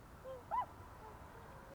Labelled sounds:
Tundra Swan (Cygnus columbianus)
- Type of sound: call
- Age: adult
- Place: Gmina Rydzyna (near Kłoda), leszczyński, Wielkopolskie, Poland
- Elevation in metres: 80
- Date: 2021-03-01 15:00
- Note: Small gravel pit. Flock of 41 Cygnus cygnus (38 adults + 3 imm.) and 3 adults Cygnus columbianus. Recorder Zoom H1N